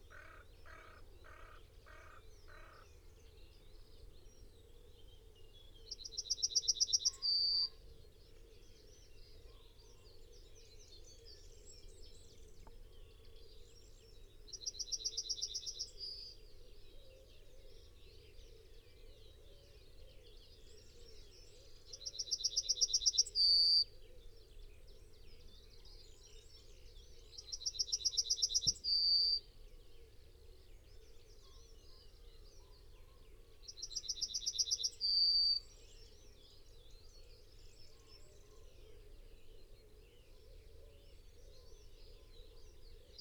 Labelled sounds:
Yellowhammer (Emberiza citrinella)
- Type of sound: song